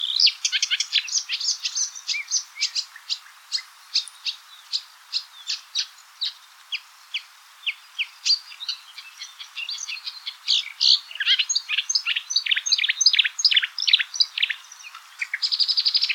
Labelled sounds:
Marsh Warbler (Acrocephalus palustris)
- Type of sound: song
- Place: Strängnäs Municipality, Södermanland County, Sweden
- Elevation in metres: 10
- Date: 2023-05-31 06:47